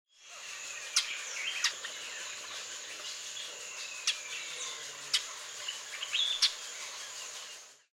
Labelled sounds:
Southern Brown-throated Weaver (Ploceus xanthopterus)
- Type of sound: call
- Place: Shakawe River Lodge area, Botswana
- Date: 2016-11-20 10:00